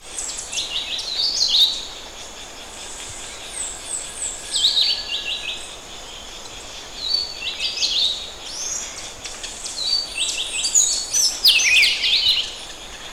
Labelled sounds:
Lesser Greenlet (Pachysylvia decurtata)
- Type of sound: song
- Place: Silanche reserve, Pichincha, Ecuador
- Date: 2006-02-25 10:00
- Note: ID certainty 90%. (Archiv. tape 195 side A track 17 seq. A)